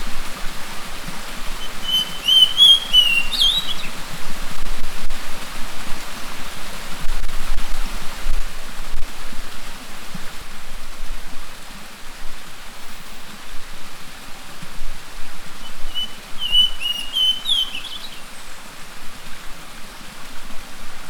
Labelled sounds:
Blue-black Grosbeak (Cyanoloxia cyanoides)
- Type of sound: song
- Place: Río Mulaba, Santa Fe, Provincia de Veraguas, Panama
- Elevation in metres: 340
- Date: 2019-02-21 07:33
- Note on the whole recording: The sound of Rio Mulaba was in the background